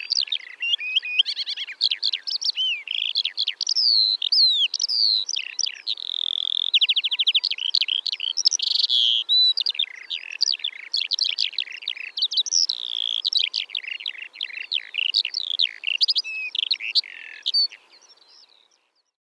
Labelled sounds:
Eurasian Skylark (Alauda arvensis)
- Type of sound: song